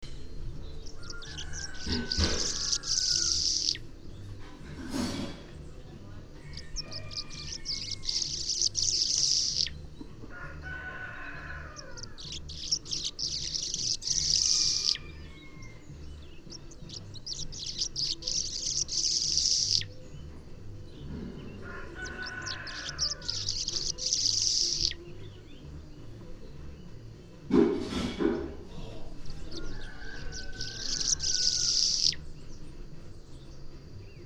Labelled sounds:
Blue-and-white Swallow (Pygochelidon cyanoleuca)
- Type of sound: song
- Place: Barinitas, Bolivar, Barinas, Venezuela
- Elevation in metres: 1400
- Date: 2009-02-21 09:00